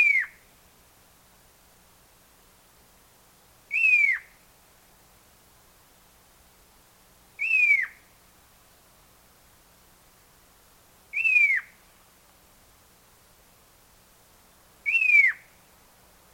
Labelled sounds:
Ocellated Tapaculo (Acropternis orthonyx)